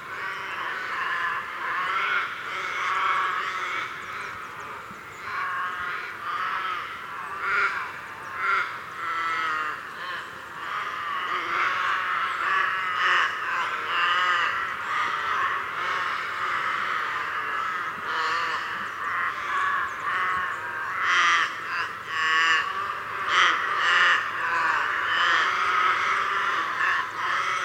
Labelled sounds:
Forest Raven (Corvus tasmanicus)
- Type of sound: call